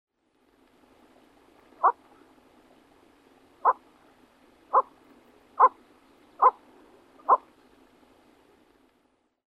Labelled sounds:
Stripe-backed Bittern (Ixobrychus involucris)
- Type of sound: call
- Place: Estancia La Verdosa (San Enrique), Partido de 25 de Mayo, Buenos Aires, Argentina., Argentina
- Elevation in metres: 50
- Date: 2001-10-25